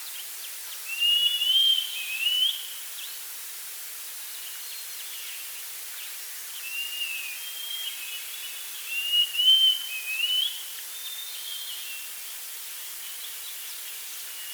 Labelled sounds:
Greater Pewee (Contopus pertinax)